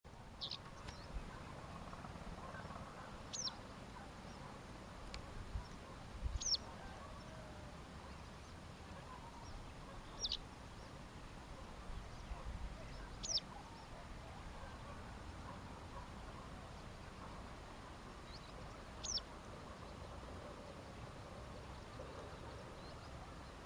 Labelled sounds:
Citrine Wagtail (Motacilla citreola)
- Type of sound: call
- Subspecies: werae
- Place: Toky, Pidvolochys'kyi district, Ternopil's'ka oblast, Ukraine
- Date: 2014-06-20